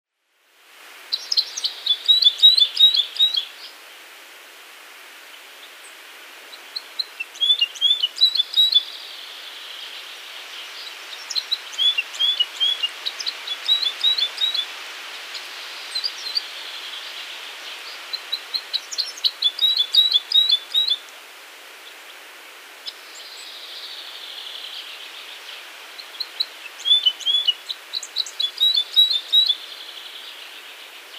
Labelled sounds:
Red Crossbill (Loxia curvirostra)
- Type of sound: song
- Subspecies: curvirostra
- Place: Hospital de Benasque, Benasque, Spain
- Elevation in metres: 1960
- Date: 2012-07-09 15:00